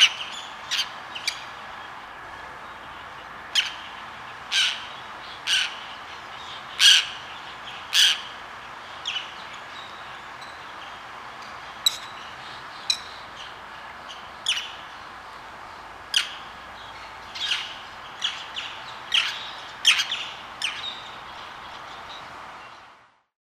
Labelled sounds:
Roseate Tern (Sterna dougallii)